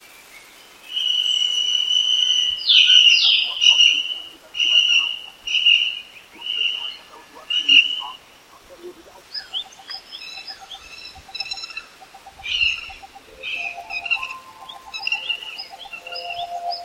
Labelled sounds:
Crimson-backed Flameback (Chrysocolaptes stricklandi)
- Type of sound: call, flight call
- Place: Kandy, Sri Lanka
- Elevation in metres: 600
- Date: 2014-12-11 07:00